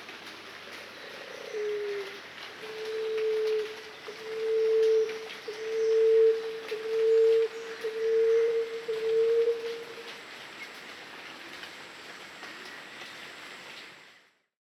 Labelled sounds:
Pacific Emerald Dove (Chalcophaps longirostris)
- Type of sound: song